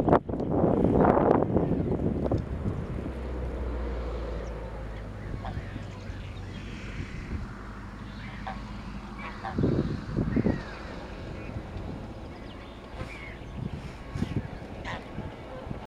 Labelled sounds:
Black-headed Gull (Chroicocephalus ridibundus)